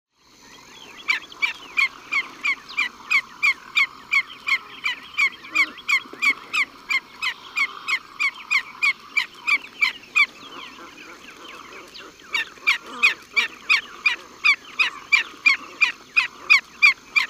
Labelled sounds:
Greater Yellowlegs (Tringa melanoleuca)
- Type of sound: call, flight call
- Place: River Lakes Conservation Area near Viera, Brevard Co, Florida, United States
- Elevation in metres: 0
- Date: 2018-04-03 07:53
- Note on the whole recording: short flight at 39 seconds